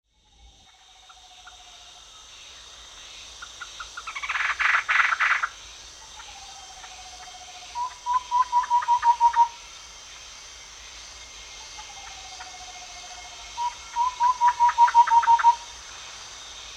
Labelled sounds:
Grey-hooded Babbler (Cyanoderma bicolor)
- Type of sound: song
- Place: Danum Valley, Sabah, Borneo, Malaysia
- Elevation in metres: 240
- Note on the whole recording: Duetting